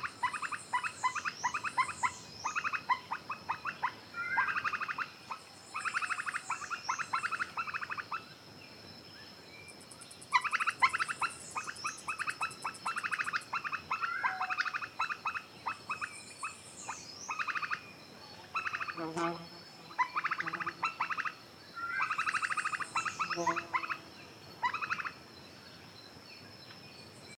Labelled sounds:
Spot-winged Wood Quail (Odontophorus capueira)
- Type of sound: call